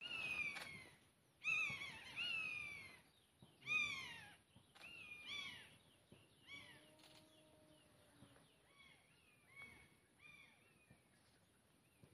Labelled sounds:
Mountain Buzzard (Buteo oreophilus)
- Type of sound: call
- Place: Arusha Np near fig tree point, Tanzania
- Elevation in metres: 4400
- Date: 2022-11-16 11:25